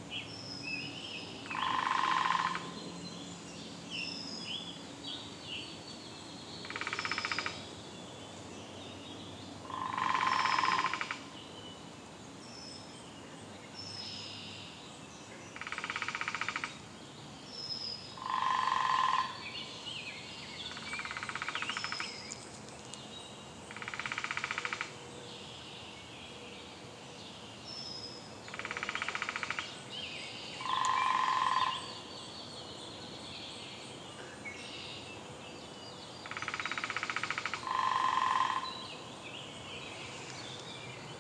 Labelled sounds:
Hairy Woodpecker (Leuconotopicus villosus)
- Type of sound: drumming